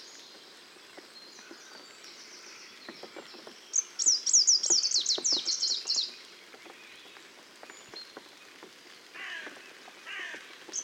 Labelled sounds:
Greenish Warbler (Phylloscopus trochiloides)
- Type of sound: song